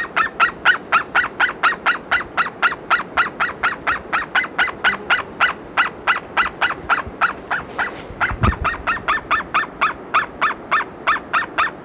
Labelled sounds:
Bearded Guan (Penelope barbata)